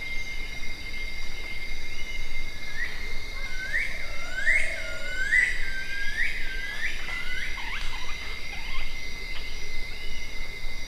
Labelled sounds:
Northern Barred Woodcreeper (Dendrocolaptes sanctithomae)
- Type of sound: song